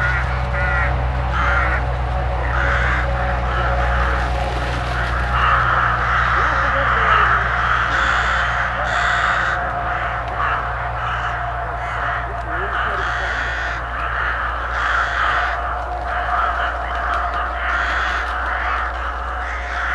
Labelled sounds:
Rook (Corvus frugilegus)
- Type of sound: call